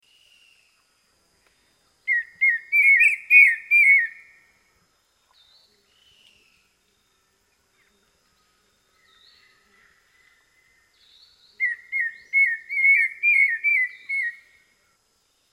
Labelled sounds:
White-shouldered Antbird (Percnostola melanoceps)
- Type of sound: duet, song
- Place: Yasuní Research Station, Parque Nacional Yasuní, Orellana, Ecuador
- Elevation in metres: 250
- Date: 2010-08-19 09:00